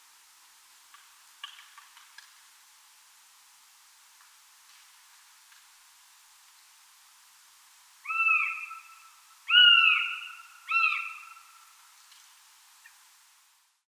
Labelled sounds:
Northern Goshawk (Accipiter gentilis)
- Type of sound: begging call